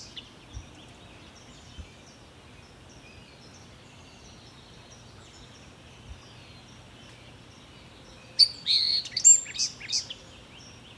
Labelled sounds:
Song Sparrow (Melospiza melodia)
- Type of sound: song